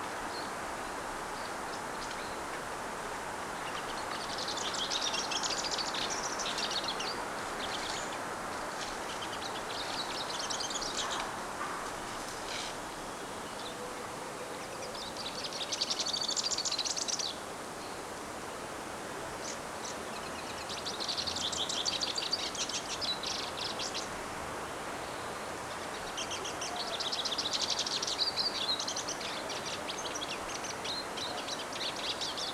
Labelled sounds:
Black-chinned Siskin (Spinus barbatus)
- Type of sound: song